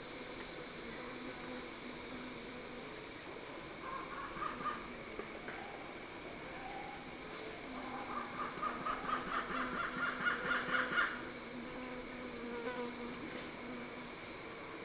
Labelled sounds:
Invisible Rail (Habroptila wallacii)
- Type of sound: song